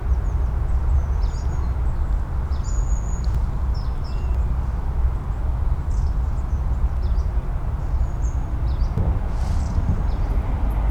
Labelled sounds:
Hume's Leaf Warbler (Phylloscopus humei)
- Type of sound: call
- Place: Sint-Oedenrode, Meierijstad, Noord-Brabant, Netherlands
- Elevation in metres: 10
- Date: 2018-12-27 16:00